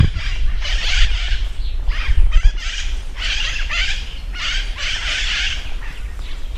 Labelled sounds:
Red-masked Parakeet (Psittacara erythrogenys)
- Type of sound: flight call
- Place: Quebrada Limon, lambayeque, Peru
- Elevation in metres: 650
- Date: 2006-09-15 10:00